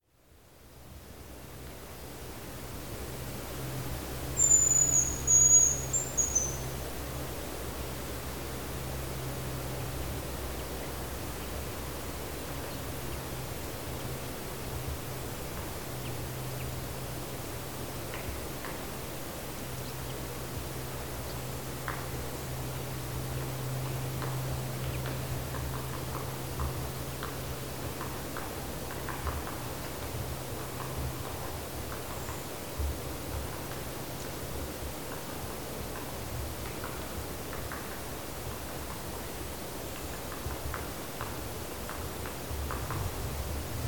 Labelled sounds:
Hazel Grouse (Tetrastes bonasia)
- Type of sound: song
- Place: Hevoshaan Arboretum, Sippola, Kouvola, Kymenlaakso, Finland
- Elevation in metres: 50
- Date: 2020-09-01 08:05